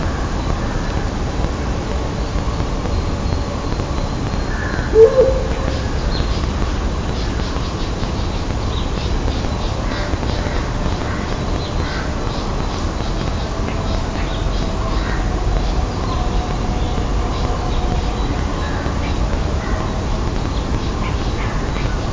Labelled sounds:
Mottled Wood Owl (Strix ocellata)
- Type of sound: call
- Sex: female, male
- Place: Indian Institute of Science Bangalore (near Bengaluru), Bangalore Urban, Karnataka, India
- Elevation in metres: 950
- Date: 2015-04-02 18:30